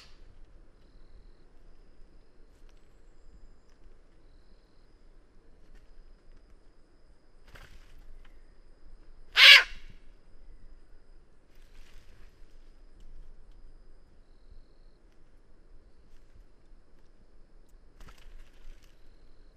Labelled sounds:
Western Parotia (Parotia sefilata)
- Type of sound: call